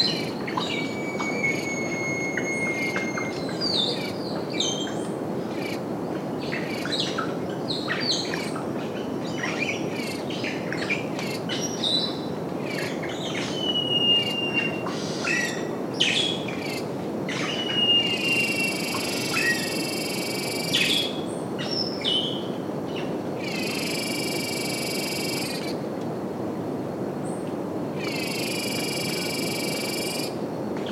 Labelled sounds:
Red-bellied Grackle (Hypopyrrhus pyrohypogaster)